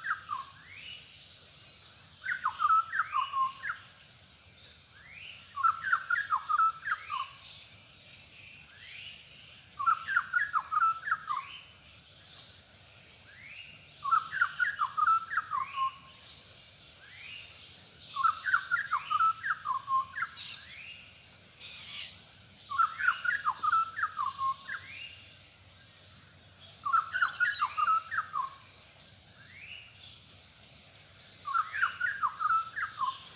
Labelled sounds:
Pied Butcherbird (Cracticus nigrogularis)
- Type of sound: dawn song